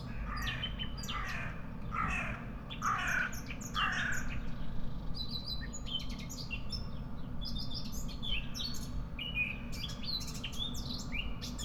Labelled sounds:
Eurasian Blackcap (Sylvia atricapilla)
- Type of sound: song